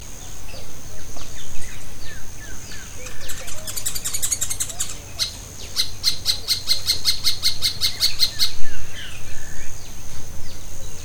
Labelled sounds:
Little Woodpecker (Veniliornis passerinus)
- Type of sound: song
- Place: Requena: sendero a Contamanía, Peru
- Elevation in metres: 100
- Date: 2014-09-21 07:09
- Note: Degraded floodplain. Hot day